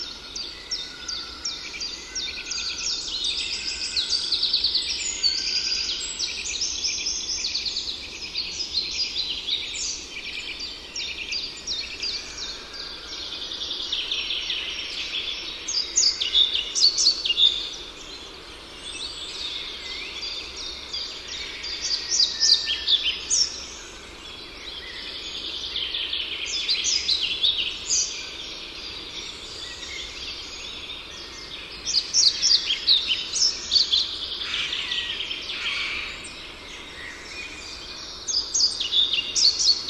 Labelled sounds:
Middle Spotted Woodpecker (Dendrocoptes medius)